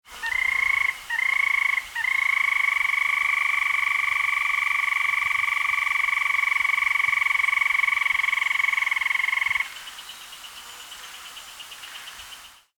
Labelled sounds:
Pale-bellied Tapaculo (Scytalopus griseicollis)